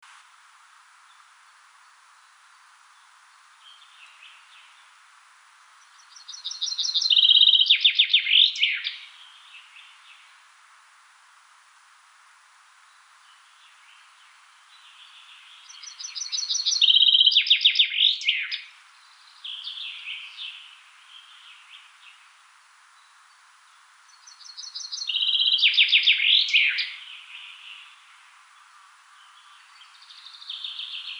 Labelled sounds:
Common Chaffinch (Fringilla coelebs)
- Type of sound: song
- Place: Fischach (near Augsburg), Schwaben, Bayern, Germany
- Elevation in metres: 500
- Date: 2016-06-28 17:00